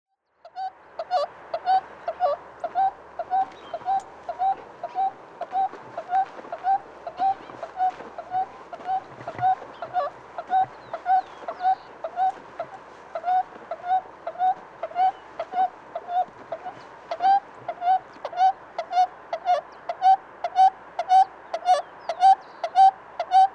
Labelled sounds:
Grey-breasted Seedsnipe (Thinocorus orbignyianus)
- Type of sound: song
- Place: Embalse El Yeso, Región Metropolitana, Chile
- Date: 2018-11-30 09:00